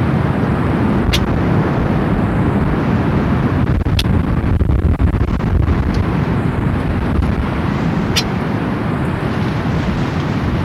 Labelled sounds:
Bokikokiko (Acrocephalus aequinoctialis)
- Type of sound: song